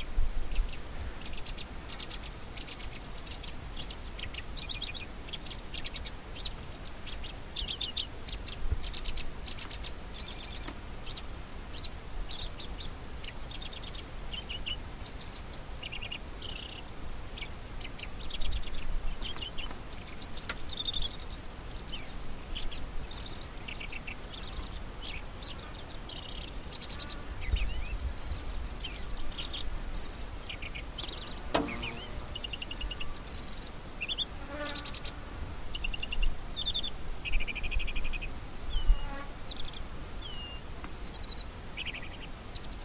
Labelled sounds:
Melodious Lark (Mirafra cheniana)
- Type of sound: song